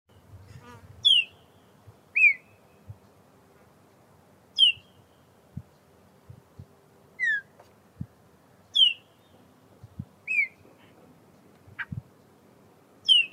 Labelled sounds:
Chopi Blackbird (Gnorimopsar chopi)
- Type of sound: song
- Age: adult
- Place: Patrocínio, Minas Gerais State, Brazil
- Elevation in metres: 950
- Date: 2022-06-17 15:00